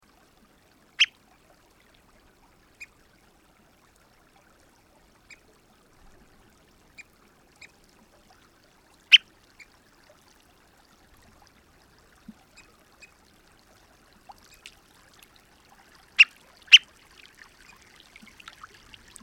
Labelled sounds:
Diademed Sandpiper-Plover (Phegornis mitchellii)
- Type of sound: call
- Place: Embalse El Yeso, Chile
- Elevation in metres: 2700
- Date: 2012-11-06 09:30
- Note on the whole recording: natural vocalizations; calls from one of a pair at extremely close range along a stream moving through boggy ground above treeline. Calls from the other of the pair audible in the background. This pair had a pair of very young chicks so these calls were probably given in alarm to my presence, though the bird was mostly foraging without appearing alarmed